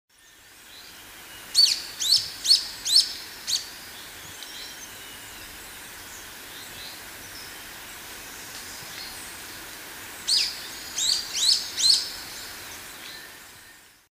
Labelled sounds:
Golden-crowned Flycatcher (Myiodynastes chrysocephalus)
- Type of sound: call
- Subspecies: minor
- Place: Pichincha: 1-4 km SSW of Tandayapa, Ecuador
- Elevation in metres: 1900